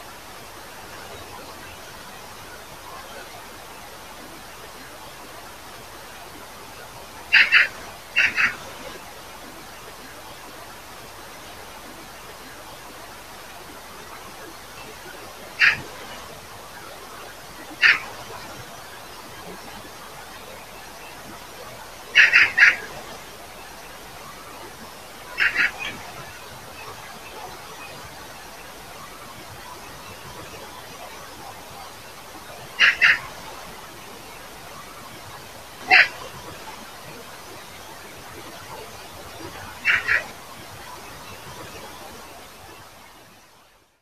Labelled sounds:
Eurasian Magpie (Pica pica)
- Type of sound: call